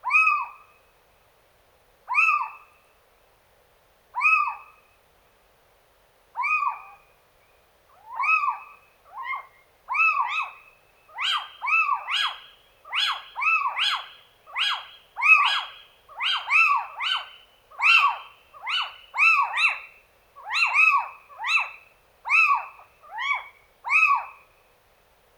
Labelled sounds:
Little Owl (Athene noctua)
- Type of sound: song